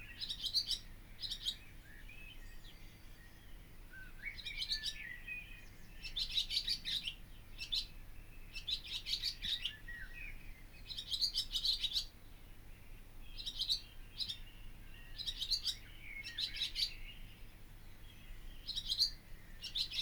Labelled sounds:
Barn Swallow (Hirundo rustica)
- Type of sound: song